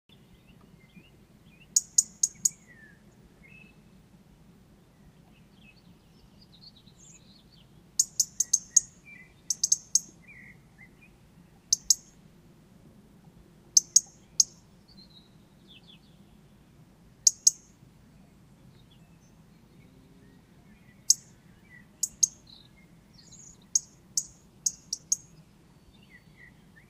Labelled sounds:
European Robin (Erithacus rubecula)
- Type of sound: call
- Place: Oder-Spree (near Spreenhagen), Brandenburg, Germany
- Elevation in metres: 40
- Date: 2019-07-14 04:26